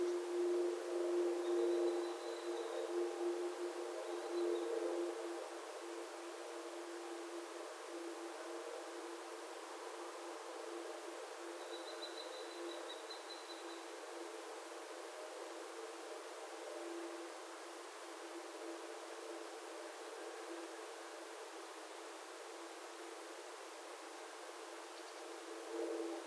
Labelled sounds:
Common Kestrel (Falco tinnunculus)
- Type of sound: call
- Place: Bobingen / Schwettinger -in Bayern, Germany
- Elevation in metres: 516
- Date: 2018-09-06